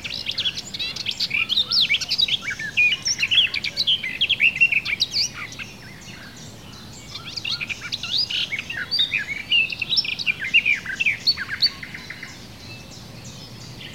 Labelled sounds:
Garden Warbler (Sylvia borin)
- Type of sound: song